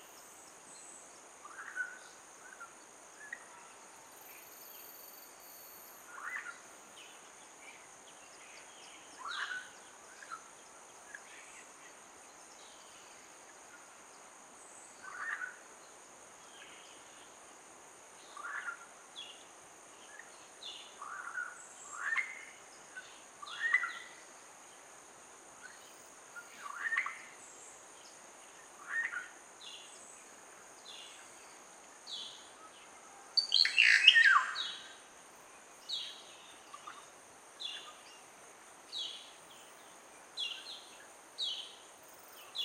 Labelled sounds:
Long-tailed Myna (Mino kreffti)
- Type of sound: call